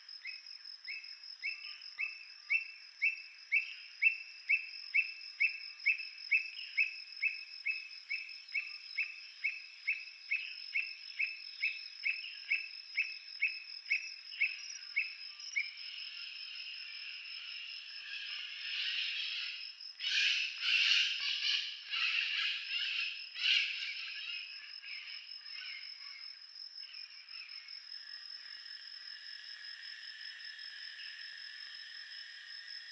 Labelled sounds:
Squirrel Cuckoo (Piaya cayana)
- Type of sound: song